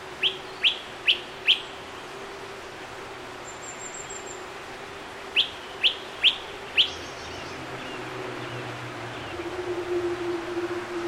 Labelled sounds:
Song Thrush (Turdus philomelos)
- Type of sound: song